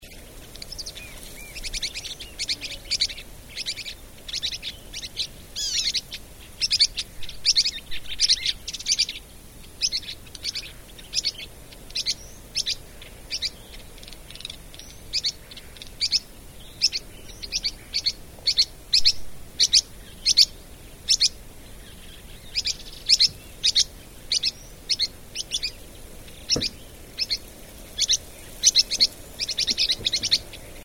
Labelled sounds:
Cobalt-rumped Parrotlet (Forpus xanthopterygius)
- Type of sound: call, contact calls
- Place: 4km S of Canudos, Bahia, Brazil
- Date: 2001-04-15 13:18